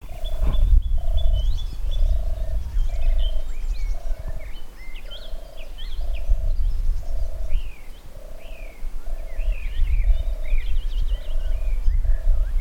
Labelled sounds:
European Turtle Dove (Streptopelia turtur)
- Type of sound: song
- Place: Mantinge, Midden-Drenthe, Drenthe, Netherlands
- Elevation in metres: 20
- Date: 2021-05-06 19:30